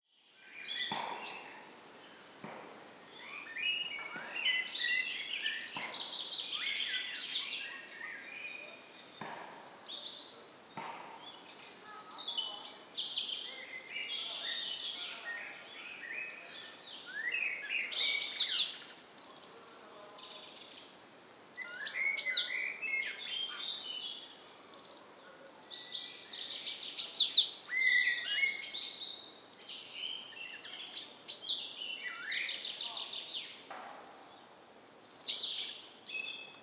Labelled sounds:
Great Tit (Parus major)
- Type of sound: call
- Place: Chamestan Jungle, Chammaz Kola, Nur, Mazandaran Province, Iran
- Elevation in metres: 0
- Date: 2022-05-21 14:30